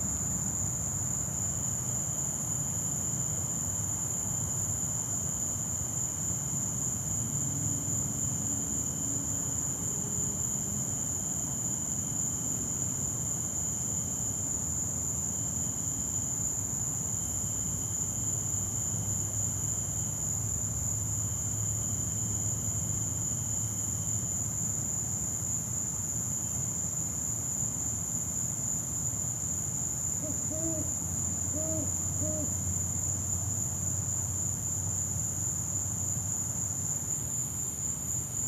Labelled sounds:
Great Horned Owl (Bubo virginianus)
- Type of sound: song